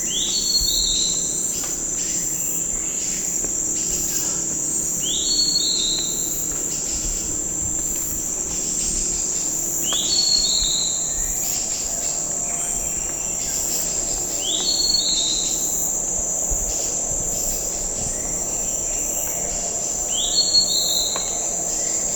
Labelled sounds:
Grey-headed Canary-flycatcher (Culicicapa ceylonensis)
- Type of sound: song